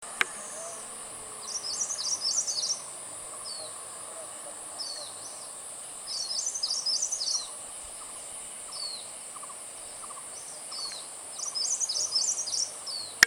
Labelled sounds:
Grey-hooded Warbler (Phylloscopus xanthoschistos)
- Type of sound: call, song
- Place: Mon Pin, Amphoe Fang, Chang Wat Chiang Mai, Thailand
- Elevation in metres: 1600
- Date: 2016-03-26 13:00
- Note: Recorded 2 years ago, no further details